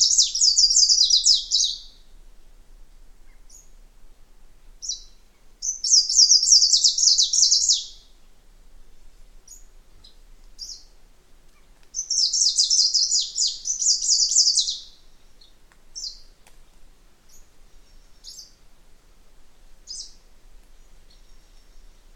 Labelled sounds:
Greenish Warbler (Phylloscopus trochiloides)
- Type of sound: song